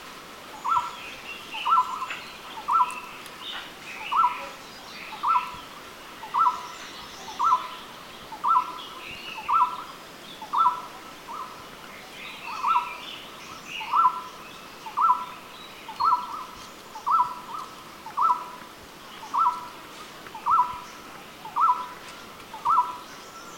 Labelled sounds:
Golden-throated Barbet (Psilopogon franklinii)
- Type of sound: song
- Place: Chong Yen, Mae Wong NP, Thailand
- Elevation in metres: 1300
- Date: 2014-03-07 07:30
- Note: One bird high in tree, at Chong Yen summit